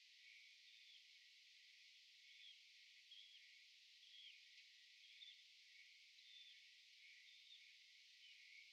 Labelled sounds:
Dunlin (Calidris alpina)
- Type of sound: nocturnal flight call
- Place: Nieul-sur-Mer, Charente-Maritime, Nouvelle-Aquitaine, France
- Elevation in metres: 80
- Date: 2020-04-12 02:00
- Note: Enregistrement de nuit post-production passe-haut et filtre bas